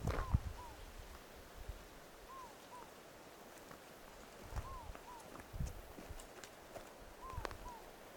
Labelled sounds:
Inca Dove (Columbina inca)
- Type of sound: song
- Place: Finca Santo Tomás, Baja Verapaz, Guatemala
- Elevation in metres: 1400
- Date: 2014-12-27 13:14